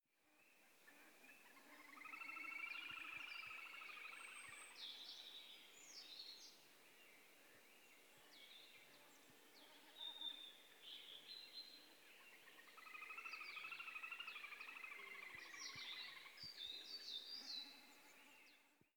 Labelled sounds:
Little Grebe (Tachybaptus ruficollis)
- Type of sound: call
- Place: Gmina Gołdap (near Czarnowo Wielkie), gołdapski, warmińsko-mazurskie, Poland
- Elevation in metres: 190
- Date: 2020-04-27 04:00